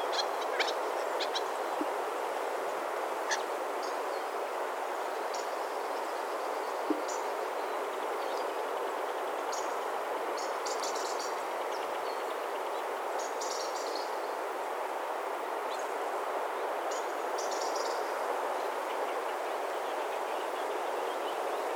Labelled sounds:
Gambel's Quail (Callipepla gambelii)